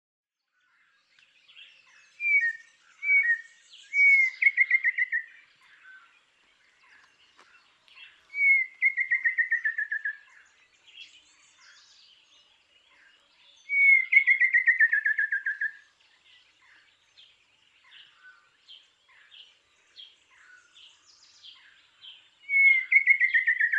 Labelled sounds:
Spotted Palm Thrush (Cichladusa guttata)
- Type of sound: song
- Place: Near Lembeni, Kilimanjaro, Tanzania
- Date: 2019-11-07 07:30
- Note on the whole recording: Song with mimicry